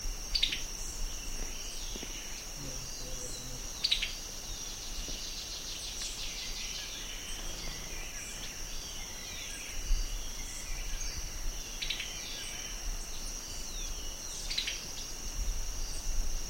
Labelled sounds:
Summer Tanager (Piranga rubra)
- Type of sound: song
- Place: Otanche, Boyacá, Otanche, La Ye, Serranía de las Quinchas, Colombia
- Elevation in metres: 1450
- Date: 2006-01-07 17:50